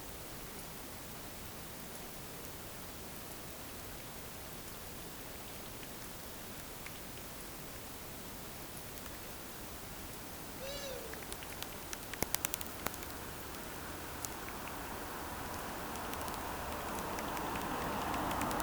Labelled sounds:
Long-eared Owl (Asio otus)
- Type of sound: song